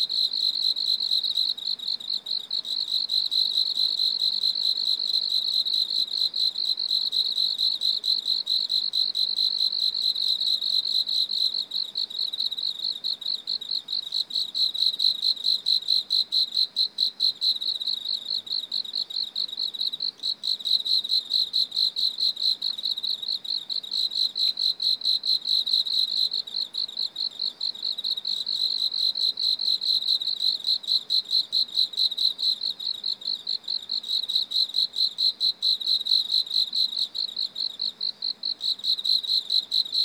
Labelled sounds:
Japanese burrowing cricket (Velarifictorus micado)
- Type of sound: calling song